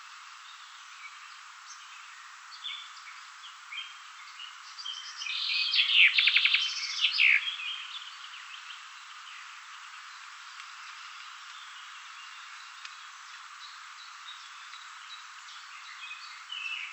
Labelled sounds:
Common Chaffinch (Fringilla coelebs)
- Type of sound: song